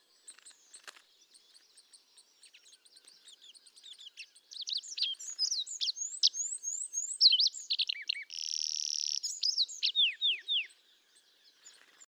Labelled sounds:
Olive-backed Pipit (Anthus hodgsoni)